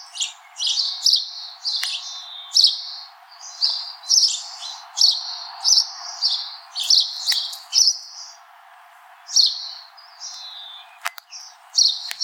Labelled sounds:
House Sparrow (Passer domesticus)
- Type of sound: call